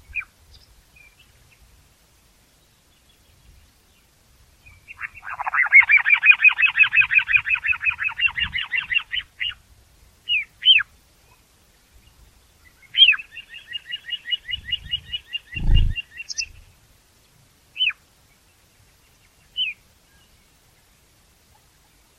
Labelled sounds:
Little Ringed Plover (Charadrius dubius)